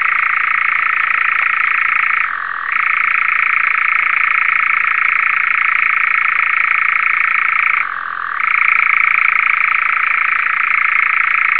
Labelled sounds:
European Nightjar (Caprimulgus europaeus)
- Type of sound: song